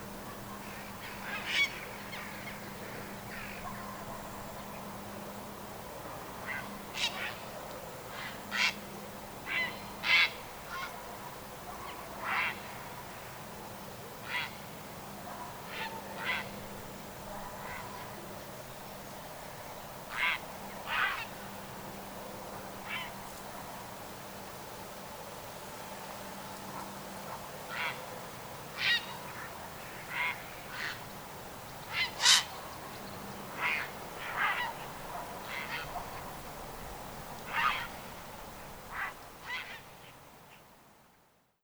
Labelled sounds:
Grey Heron (Ardea cinerea)
- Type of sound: flight call